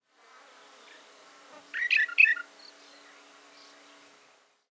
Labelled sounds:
White-eared Bulbul (Pycnonotus leucotis)
- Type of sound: subsong
- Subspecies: mesopotamia
- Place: Geno protected area, Iran
- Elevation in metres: 950
- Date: 2019-04-29 08:30